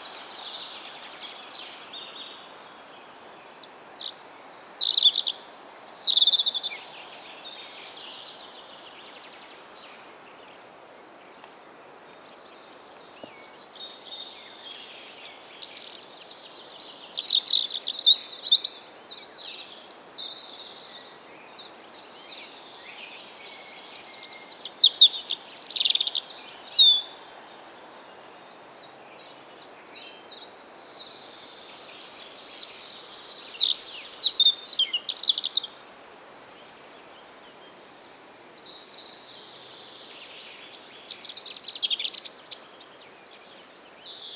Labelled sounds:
European Robin (Erithacus rubecula)
- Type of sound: song